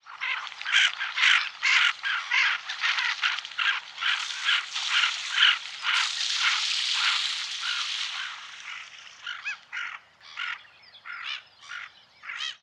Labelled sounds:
Tufted Duck (Aythya fuligula)
- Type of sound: flight call
- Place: Bådahällan, Umeå Municipality, Västerbotten County, Sweden
- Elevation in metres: 0
- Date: 2023-05-16 14:00
- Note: SNR 37dB (ISO/ITU)